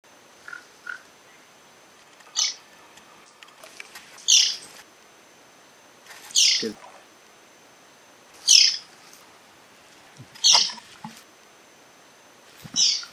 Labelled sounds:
White-bearded Manakin (Manacus manacus)
- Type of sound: alarm call
- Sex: male
- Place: Porto Franco, Maranhão Ecopousada Brasil, Brazil
- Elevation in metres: 280
- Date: 2018-07-11 8:07